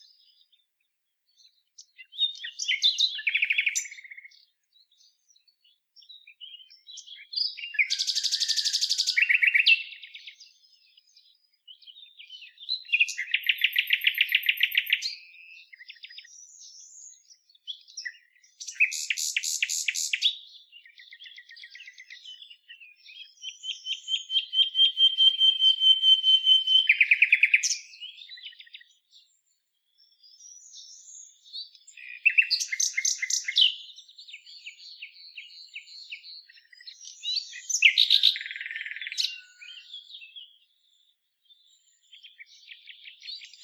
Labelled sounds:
Common Nightingale (Luscinia megarhynchos)
- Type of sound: song